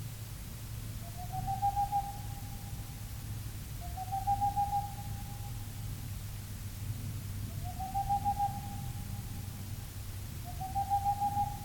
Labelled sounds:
Boreal Owl (Aegolius funereus)
- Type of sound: song